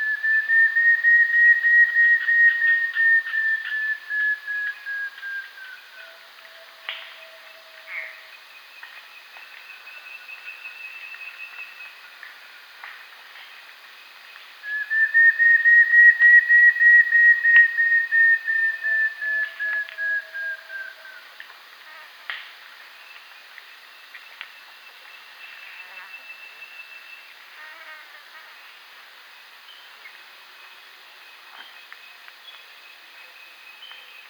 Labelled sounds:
Chocolate-backed Kingfisher (Halcyon badia)
- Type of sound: song